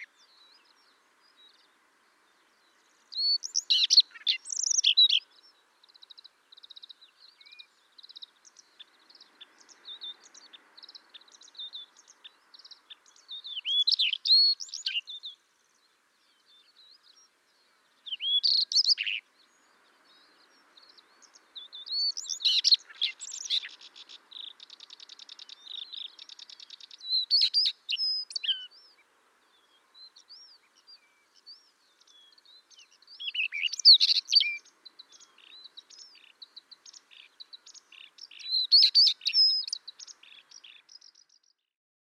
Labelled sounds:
Siberian Rubythroat (Calliope calliope)
- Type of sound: song